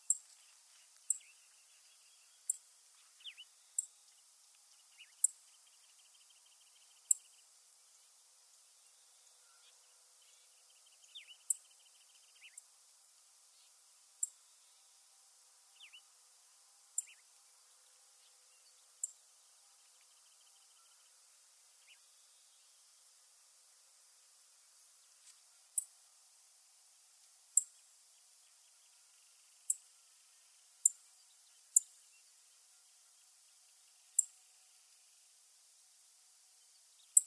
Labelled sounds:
Black-chinned Sparrow (Spizella atrogularis)
- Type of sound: call